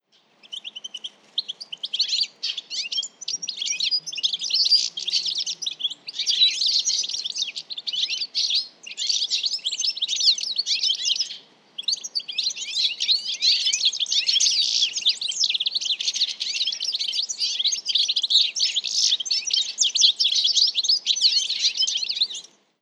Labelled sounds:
European Goldfinch (Carduelis carduelis)
- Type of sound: call
- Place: Umeå stad, Västerbottens län, Sweden
- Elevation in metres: 10
- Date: 2021-10-31 12:30